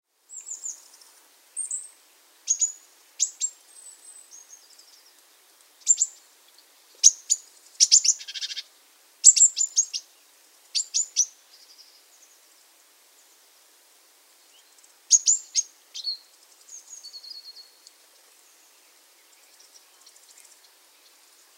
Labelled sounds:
Eurasian Blue Tit (Cyanistes caeruleus)
- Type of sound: call, song
- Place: Lümanda vald, Saaremaa, Estonia
- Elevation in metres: 0
- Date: 2017-05-15 08:20